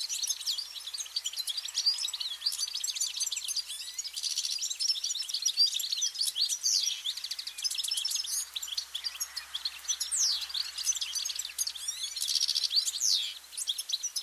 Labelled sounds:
European Goldfinch (Carduelis carduelis)